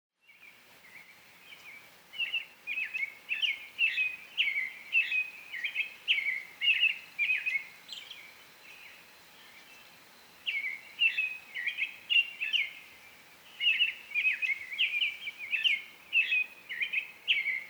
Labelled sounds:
American Robin (Turdus migratorius)
- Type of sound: song
- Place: Mt Mansfield, Vermont, United States
- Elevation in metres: 1000
- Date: 2012-05-31 05:17
- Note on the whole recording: singing at dawn